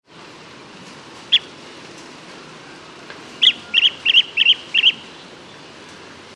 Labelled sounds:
Blue-tailed Bee-eater (Merops philippinus)
- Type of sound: call
- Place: Nusa Penida, Bali, Indonesia
- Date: 2009-07-08
- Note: call from bird in fligth